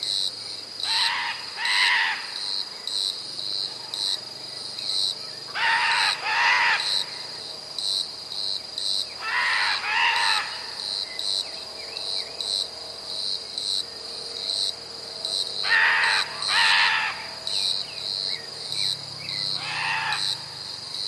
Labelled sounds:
Red-and-green Macaw (Ara chloropterus)
- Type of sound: flight call
- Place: Inajá, State of Paraná, Brazil
- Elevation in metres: 280
- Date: 2021-10-18 17:00